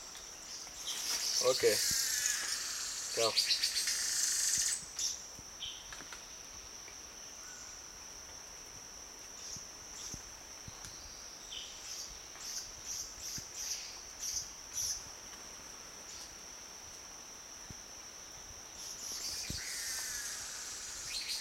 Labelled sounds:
Giant Weaver (Ploceus grandis)
- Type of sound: song
- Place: Bom Successo, Sao Tome
- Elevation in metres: 1200
- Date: 2016-07-31 11:30
- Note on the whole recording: Indication of location and altitude is approximate; the recording was made along a forest trail on the way to Lagoa Amelia (above Bom Successo)